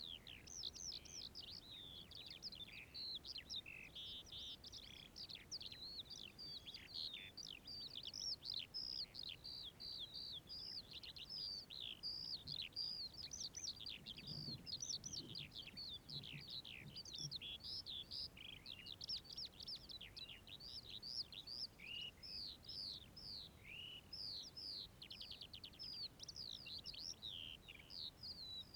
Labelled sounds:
Eurasian Skylark (Alauda arvensis)
- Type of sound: song